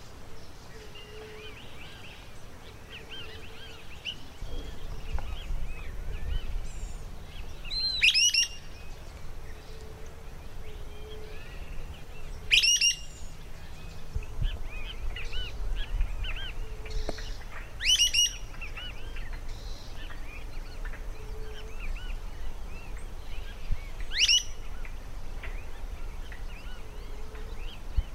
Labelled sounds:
Nutting's Flycatcher (Myiarchus nuttingi)